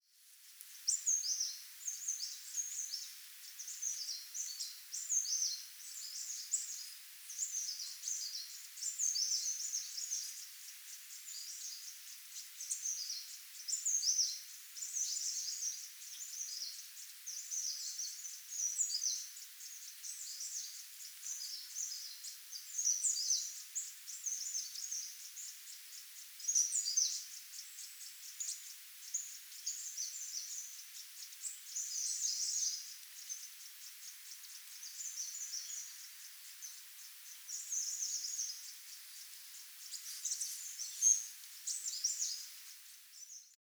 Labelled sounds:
Ashy-throated Warbler (Phylloscopus maculipennis)
- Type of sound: subsong
- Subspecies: maculipennis
- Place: Doi Inthanon National Park, Summit, Thailand
- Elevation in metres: 2500
- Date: 2021-12-28 07:00